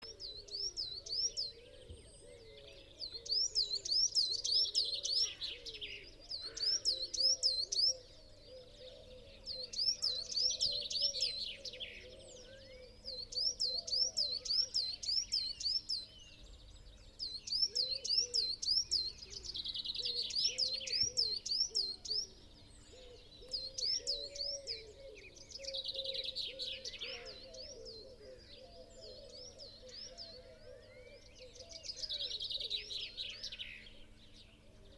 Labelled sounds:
Coal Tit (Periparus ater)
- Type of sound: call
- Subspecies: britannicus
- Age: adult
- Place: Ryedale District, (near Helperthorpe), North Yorkshire, England, United Kingdom
- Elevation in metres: 80
- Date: 2020-03-22 06:47
- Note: Coal tit call ... Zoom H5 with DPA 4060s ... not filtered ... taken from extended recording